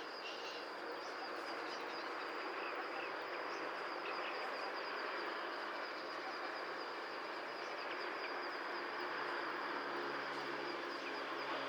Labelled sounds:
Sind Woodpecker (Dendrocopos assimilis)
- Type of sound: drumming